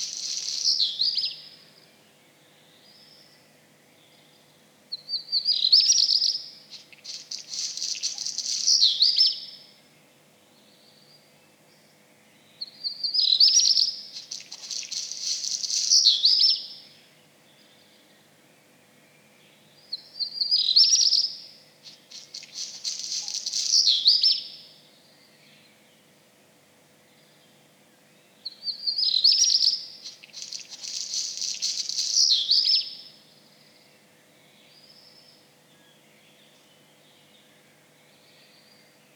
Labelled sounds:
Black Redstart (Phoenicurus ochruros)
- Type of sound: song